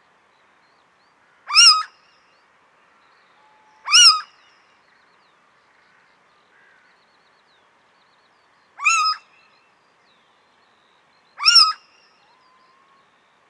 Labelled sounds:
Little Owl (Athene noctua)